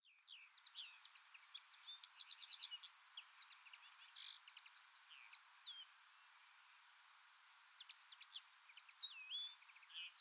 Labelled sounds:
Common Linnet (Linaria cannabina)
- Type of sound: song
- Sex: male
- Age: adult
- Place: Kreisfreie Stadt Freiburg im Breisgau (near Freiburg im Breisgau), Freiburg, Baden-Württemberg, Germany
- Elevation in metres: 320
- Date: 2021-05-07 16:30
- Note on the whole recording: Olympus LS5